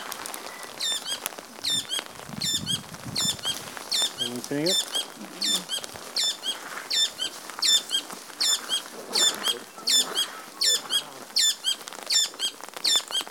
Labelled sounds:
South Island Saddleback (Philesturnus carunculatus)
- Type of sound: song
- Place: Ulva Island, New Zealand
- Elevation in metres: 50
- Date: 2018-11-16 11:00